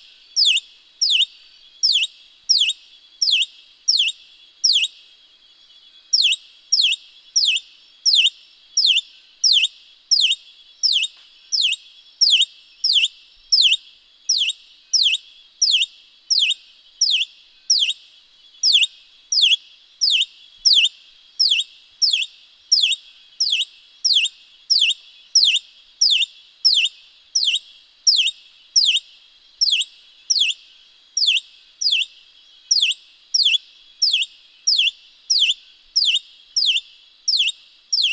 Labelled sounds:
Orange-throated Tanager (Wetmorethraupis sterrhopteron)
- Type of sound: dawn song